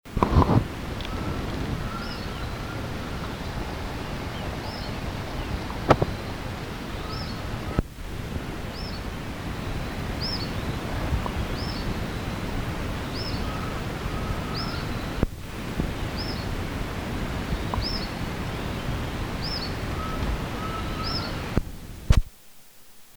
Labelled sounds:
Rough-legged Tyrannulet (Phyllomyias burmeisteri)
- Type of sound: song
- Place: RPPN Galheiro, Perdizes, MG, Brazil
- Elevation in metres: 800
- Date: 2003-08-21